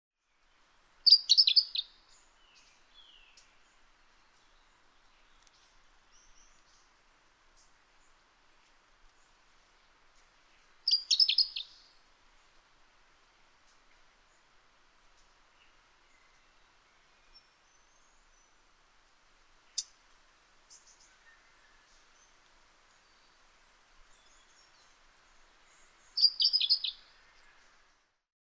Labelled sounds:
Pink Robin (Petroica rodinogaster)
- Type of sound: song
- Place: Waterfall Creek State Reserve, Bruny, Tasmania, Australia
- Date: 2023-10-31 09:00